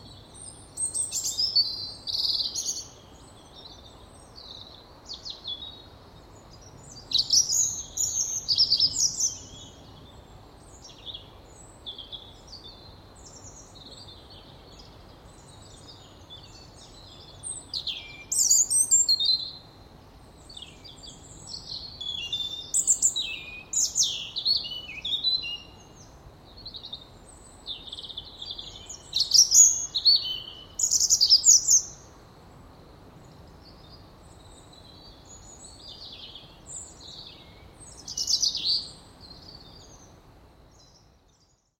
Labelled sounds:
European Robin (Erithacus rubecula)
- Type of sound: song